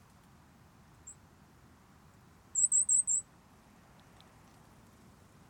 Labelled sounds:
Goldcrest (Regulus regulus)
- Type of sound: call
- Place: Ireland (near Inchigeelagh), Cork, County Cork, Ireland
- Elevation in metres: 90
- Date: 2021-03-01 09:30